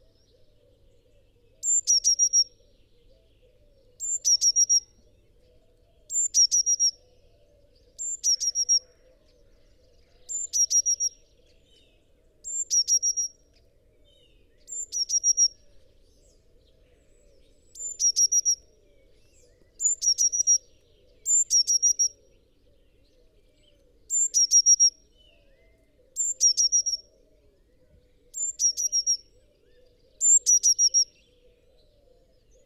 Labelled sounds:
Eurasian Blue Tit (Cyanistes caeruleus)